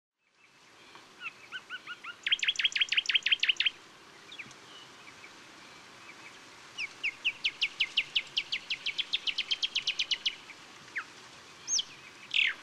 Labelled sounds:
Kalahari Scrub Robin (Cercotrichas paena)
- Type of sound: song
- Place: Bushberg Guestfarm, Namibia
- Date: 2016-11-13 5:45